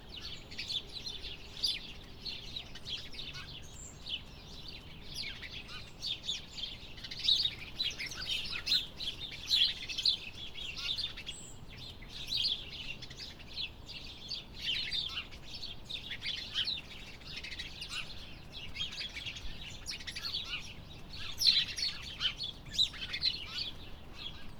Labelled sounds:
House Sparrow (Passer domesticus)
- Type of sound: call
- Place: Berlin, Berlin, Germany
- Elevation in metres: 40
- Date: 2017-10-21 07:30
- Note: calls by a flock